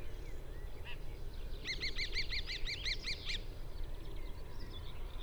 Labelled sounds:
Common Kestrel (Falco tinnunculus)
- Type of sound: song
- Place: Arrondissement de Bastogne (near Gouvy), Luxembourg, Région Wallonne, Belgium
- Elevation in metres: 440
- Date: 2023-05-11 07:00